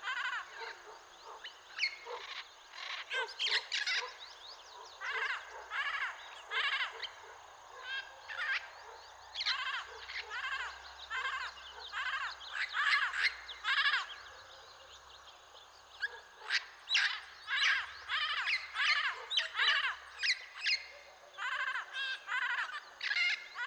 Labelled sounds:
Yellow-headed Amazon (Amazona oratrix)